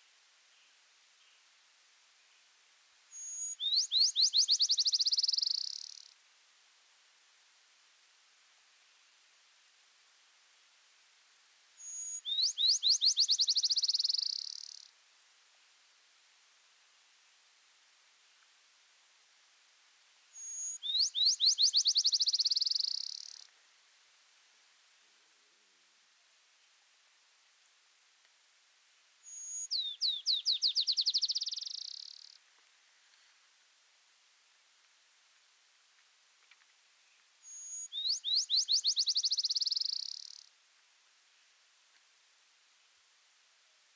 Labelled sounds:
Black-chinned Sparrow (Spizella atrogularis)
- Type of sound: song